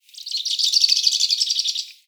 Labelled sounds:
Black-chinned Siskin (Spinus barbatus)
- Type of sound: song
- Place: Cementerio Aculeo, Maipo, Región Metropolitana, Chile
- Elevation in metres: 380
- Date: 2016-12-16 13:00
- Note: A mature male singing perched on a stick. This was part of a flock foraging in the floor